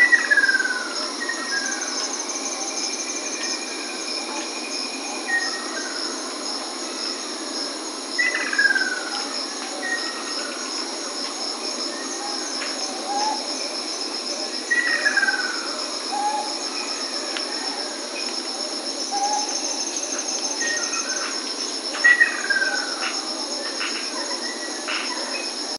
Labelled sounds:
Ruddy Kingfisher (Halcyon coromanda)
- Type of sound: song